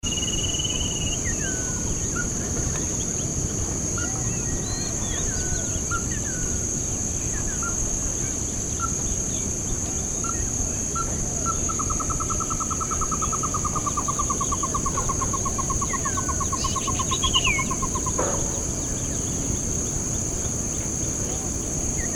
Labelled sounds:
Ruddy-breasted Crake (Zapornia fusca)
- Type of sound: call
- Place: Turut Track, Kranji Marshes, Singapore
- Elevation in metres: 10
- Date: 2019-07-10 09:00